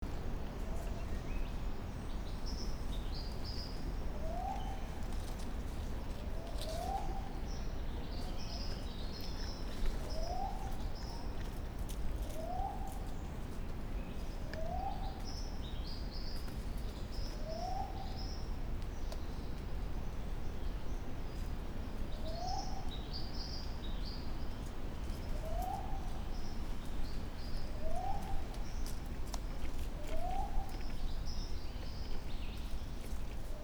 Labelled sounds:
Brown Cuckoo-Dove (Macropygia phasianella)
- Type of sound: song
- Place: Lamington National Park (near O'reilly), Queensland, Australia
- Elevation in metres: 900
- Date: 2011-10-22 11:30